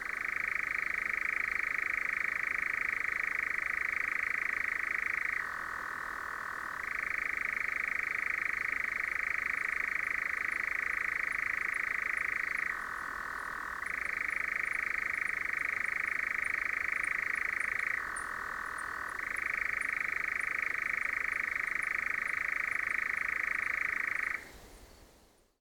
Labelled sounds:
European Nightjar (Caprimulgus europaeus)
- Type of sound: song